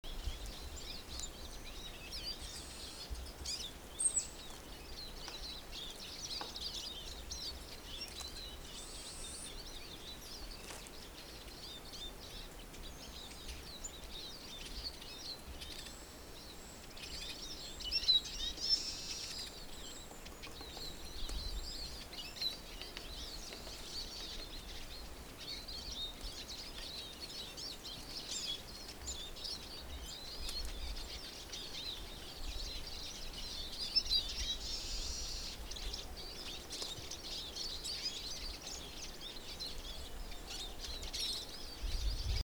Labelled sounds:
Eurasian Siskin (Spinus spinus)
- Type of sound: call
- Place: Uniejów, Poland
- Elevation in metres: 102
- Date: 2012-02-10 12:00
- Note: a flock of siskins on black alder in winter